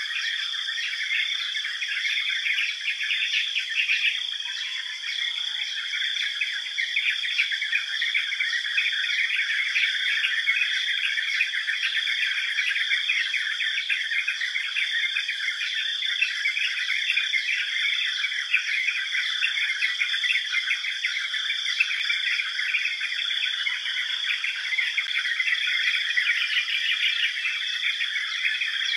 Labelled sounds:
Yellow-vented Bulbul (Pycnonotus goiavier)